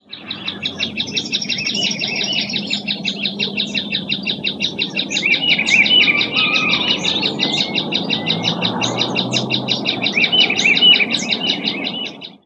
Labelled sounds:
Mouse-colored Tapaculo (Scytalopus speluncae)
- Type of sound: song
- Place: Campos do Jordão, near State Park, SP, Brazil
- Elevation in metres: 1500
- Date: 2023-08-12 10:30